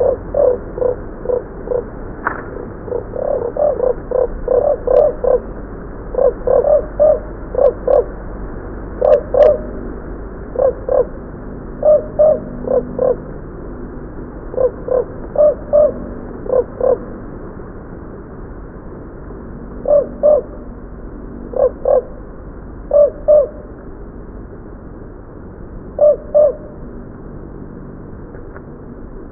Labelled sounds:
Tanimbar Boobook (Ninox forbesi)
- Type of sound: song